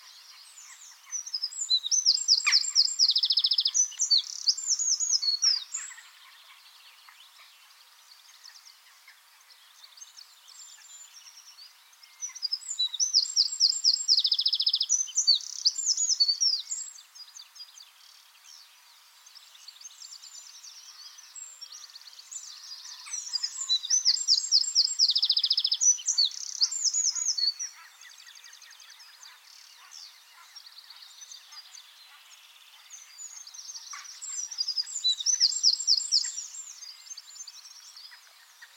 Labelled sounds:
Eurasian Wren (Troglodytes troglodytes)
- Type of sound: song
- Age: adult
- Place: Stiffkey, Norfolk, England, United Kingdom
- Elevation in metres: 10
- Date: 2018-05-12 05:00